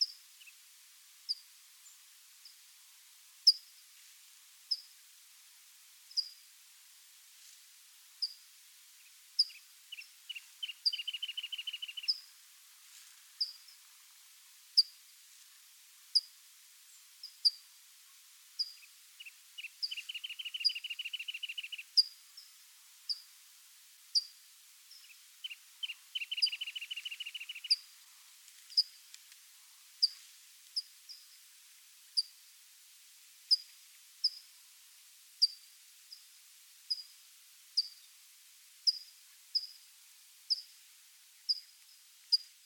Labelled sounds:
California Towhee (Melozone crissalis)
- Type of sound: call